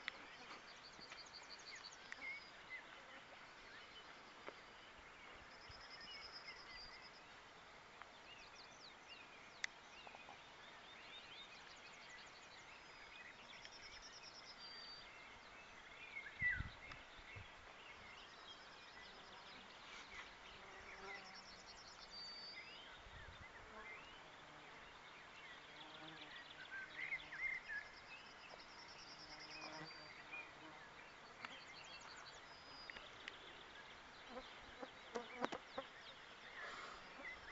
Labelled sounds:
Yellowhammer (Emberiza citrinella)
- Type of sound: song